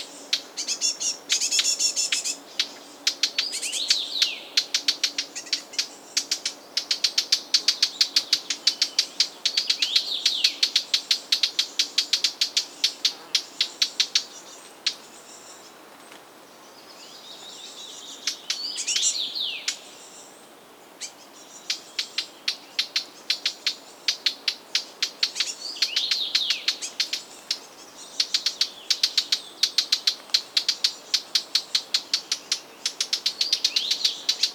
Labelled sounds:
Eurasian Blackcap (Sylvia atricapilla)
- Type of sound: alarm call